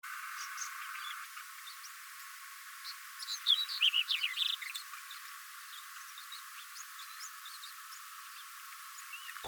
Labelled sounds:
Red-headed Bunting (Emberiza bruniceps)
- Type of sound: song
- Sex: male
- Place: Yrgyz District, Aktobe, Kazakhstan
- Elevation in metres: 120
- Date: 2014-05-16 18:30